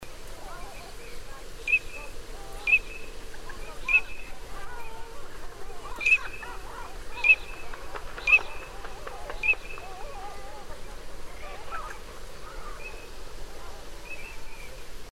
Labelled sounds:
Eurasian Teal (Anas crecca)
- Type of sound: call
- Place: Estany d'Ivars-Vilasana, El Pla d'Urgell, Catalunya, Spain
- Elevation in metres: 240
- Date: 2023-02-03 16:00